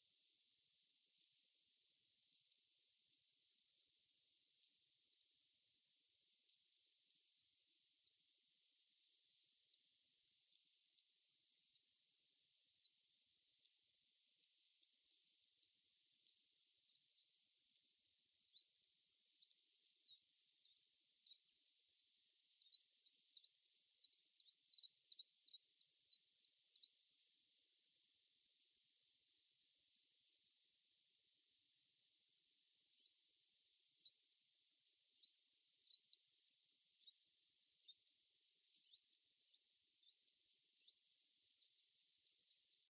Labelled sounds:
Goldcrest (Regulus regulus)
- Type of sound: call